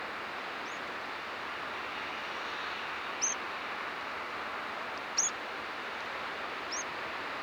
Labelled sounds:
European Rock Pipit (Anthus petrosus)
- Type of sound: flight call
- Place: Île-de-Sein, Finistère, Bretagne, France
- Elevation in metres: 0
- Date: 2019-10-10 09:00